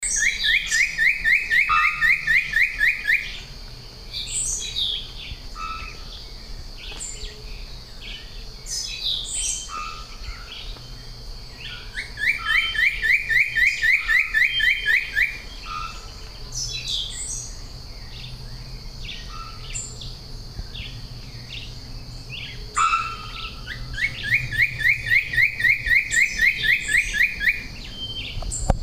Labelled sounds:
Cocoa Woodcreeper (Xiphorhynchus susurrans)
- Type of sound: song
- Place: AM Costa Rica Cerro Coyote
- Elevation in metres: 1400
- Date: 2012-05-19 9:30